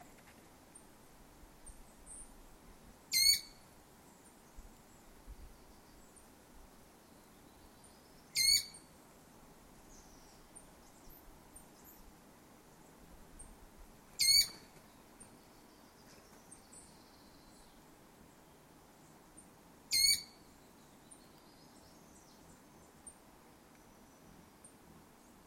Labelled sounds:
Urrao Antpitta (Grallaria urraoensis)
- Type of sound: call
- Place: RNA Colibri del Sol, Urrao, dpto. Antioquia, Colombia
- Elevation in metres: 3273
- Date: 2011-02-01 9:28
- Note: After playback of song by researcher nearby. Individual #2. Distance to mic. 3m. Seen calling 1m above ground in Chusquea bamboo